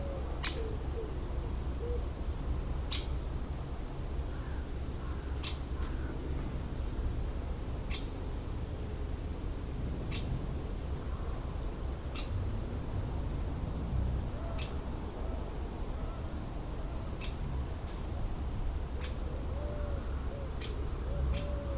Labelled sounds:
Great Spotted Woodpecker (Dendrocopos major)
- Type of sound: call
- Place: Buren, Buren, Gelderland, Netherlands
- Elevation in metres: 10
- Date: 2020-08-04 08:10
- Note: De opname is niet aangepast. Biotoop is fruitboomgaard in omgeving van stroomgebied riviertje